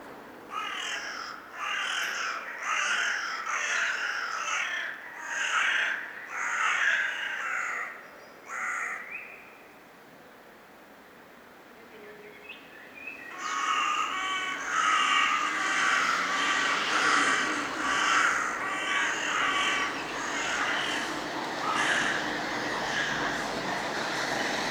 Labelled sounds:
Hooded Crow (Corvus cornix)
- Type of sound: call
- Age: adult
- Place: Berlin-Kreuzberg, Germany
- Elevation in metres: 40
- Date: 2024-03-06 06:10
- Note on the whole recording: Hooded crow (Corvus cornix): Morning calls of Hooded crows. Urban park enviroment with maple, poplar, basswood and plane trees, and also some bushes and lawns. OM System LS-P5; Gain: 10 dB; NR: -9 dB; HPF and LPF not applied; SNR-Quality: A (51 dB ISO /ITU). Weather: 1° C, windstill, partially overcast sky